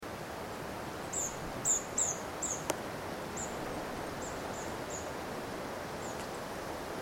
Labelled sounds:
Olive-backed Pipit (Anthus hodgsoni)
- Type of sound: flight call
- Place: Hoorn Terschelling, Terschelling, Friesland, Netherlands
- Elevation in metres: 10
- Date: 2012-10-21 11:00
- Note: calling when flushe from the ground